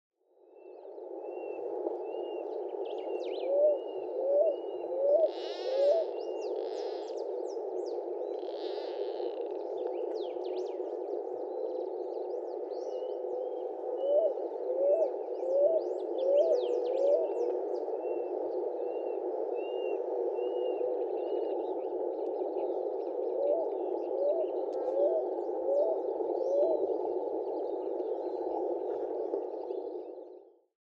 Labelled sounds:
Picui Ground Dove (Columbina picui)
- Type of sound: song
- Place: San Jose de las Salinas, Córdoba, Argentina
- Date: 2013-10-25 09:00
- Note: Also: White-tipped Plantcutter